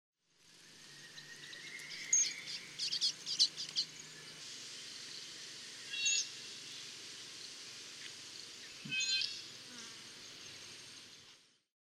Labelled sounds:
Yellow-bellied Waxbill (Coccopygia quartinia)
- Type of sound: call
- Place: South Pare mountains, Kilimanjaro, Tanzania
- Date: 2019-10-31 16:00